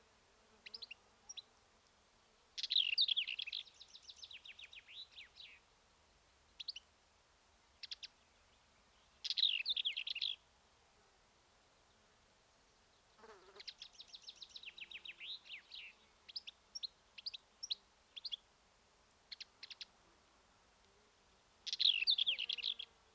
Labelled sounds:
Western Black-eared Wheatear (Oenanthe hispanica)